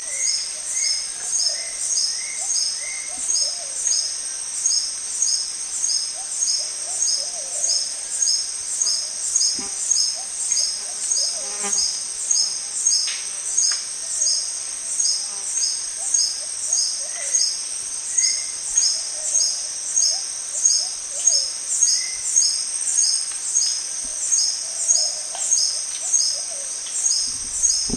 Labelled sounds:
Great-billed Hermit (Phaethornis malaris)
- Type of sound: song
- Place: Kourou, piste de la Montagne Plomb, French Guiana
- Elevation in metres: 10
- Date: 2018-10-14 09:30